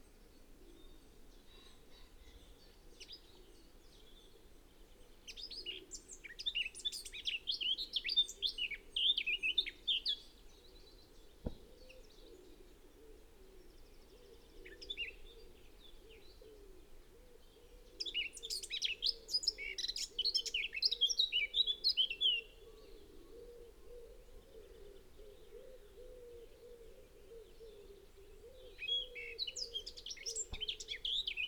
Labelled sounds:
Eurasian Blackcap (Sylvia atricapilla)
- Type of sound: song